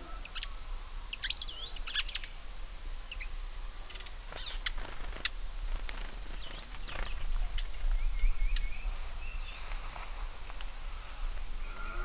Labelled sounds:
Regal Sunbird (Cinnyris regius)